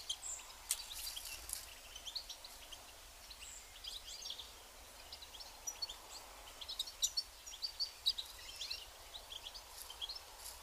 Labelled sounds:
European Goldfinch (Carduelis carduelis)